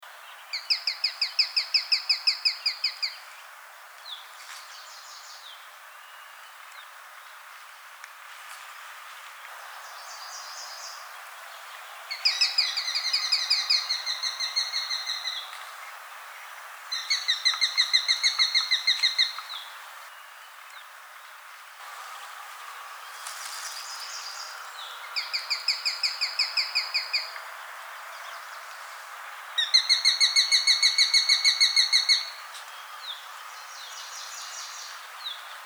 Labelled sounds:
Sharp-shinned Hawk (Accipiter striatus)
- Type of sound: call
- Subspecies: madrensis
- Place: Oaxaca:Carretera 175/Puerto Angel-Oaxaca--Km158, Mexico
- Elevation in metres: 2400
- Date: 2015-03-28 09:26
- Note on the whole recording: Pair, perhaps near a breeding site